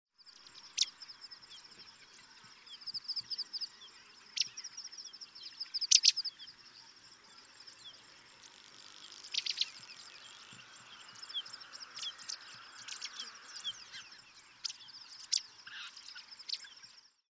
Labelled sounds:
African Pipit (Anthus cinnamomeus)
- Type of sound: call
- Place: Letaba area, Kruger National Park, Limpopo, South Africa
- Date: 2013-02-10 16:00